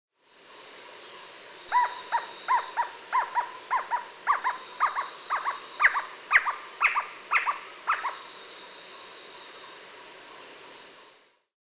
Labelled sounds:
Asian Barred Owlet (Glaucidium cuculoides)
- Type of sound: call
- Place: Nameri Eco Camp, Assam, India
- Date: 2018-03-29 05:00